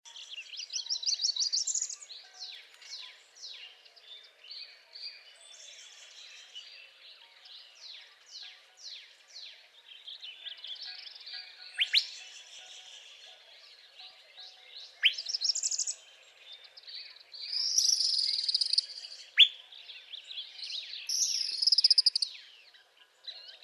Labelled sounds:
Tropical Parula (Setophaga pitiayumi)
- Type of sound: song
- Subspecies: pulchra
- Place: Arroyo Uvalama, Álamos, Sonora, Mexico
- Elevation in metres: 400
- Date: 2018-05-10 06:19
- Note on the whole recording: interval shortened at 1:01